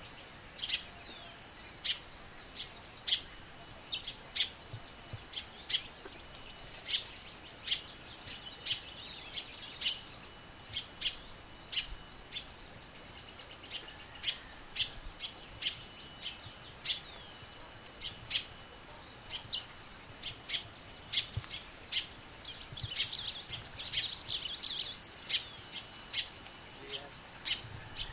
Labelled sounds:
Flame-rumped Tanager (Ramphocelus flammigerus)